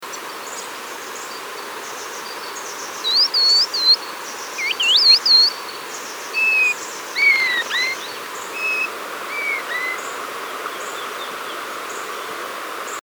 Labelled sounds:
Dusky Robin (Melanodryas vittata)
- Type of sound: song
- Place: Latrobe, Latrobe Council, Tasmania, Australia
- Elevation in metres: 10
- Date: 2019-10-16 10:00
- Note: Short burst of song